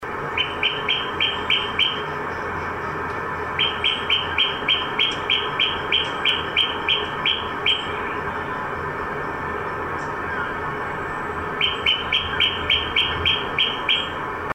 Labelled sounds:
Smoke-colored Pewee (Contopus fumigatus)
- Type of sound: call
- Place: Humedal Conejera, Colombia
- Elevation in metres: 2700
- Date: 2013-03-28 06:00